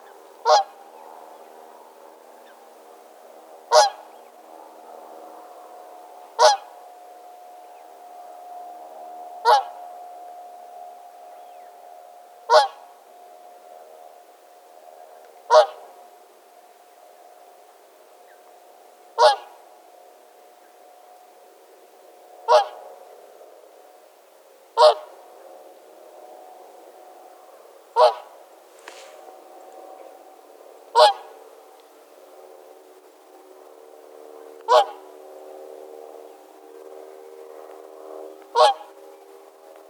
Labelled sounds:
Whooper Swan (Cygnus cygnus)
- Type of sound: call
- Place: Westbroek, De Bilt, Utrecht, Netherlands
- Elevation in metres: 0
- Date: 2015-01-04 14:45